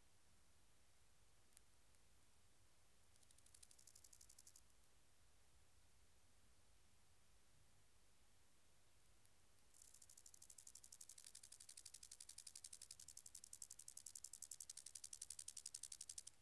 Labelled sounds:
Woodland Grasshopper (Omocestus rufipes)
- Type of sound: courtship song
- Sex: male
- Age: adult
- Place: Heide bij Hoef, Oldenaller, Netherlands
- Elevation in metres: 5
- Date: 1993-07-29
- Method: studio recording
- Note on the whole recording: 1m+1v, balts, 27,3°C, setting:2,5